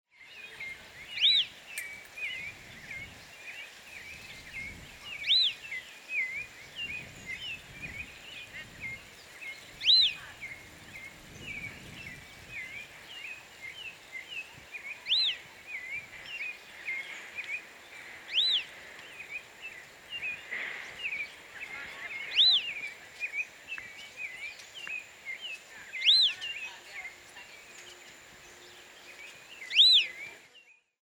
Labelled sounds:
Lesser Elaenia (Elaenia chiriquensis)
- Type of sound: call
- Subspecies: chiriquensis
- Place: Penas Blancas, San Jose, Costa Rica
- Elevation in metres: 600
- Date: 2010-03-23 15:44
- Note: The most commonly heard vocalization of this subspecies